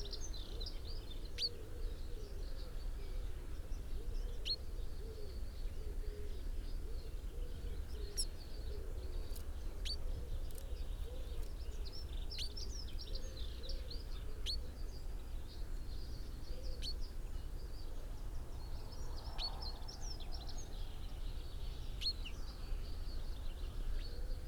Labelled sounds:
Common Chaffinch (Fringilla coelebs)